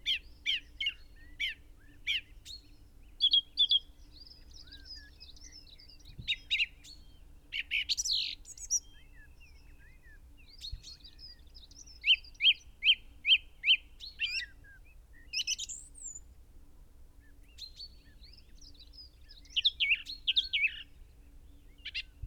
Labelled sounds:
Song Thrush (Turdus philomelos)
- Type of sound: song